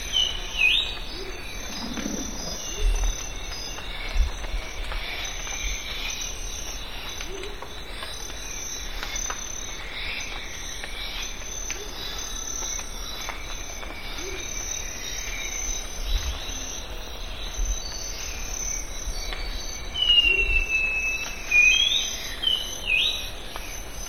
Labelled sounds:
Brown-winged Schiffornis (Schiffornis turdina)
- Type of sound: song